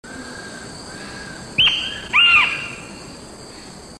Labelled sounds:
Squirrel Cuckoo (Piaya cayana)
- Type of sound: call, call
- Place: Los Fierros, Noel Kempff Mercado NP (Santa Cruz)., Bolivia
- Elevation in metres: 200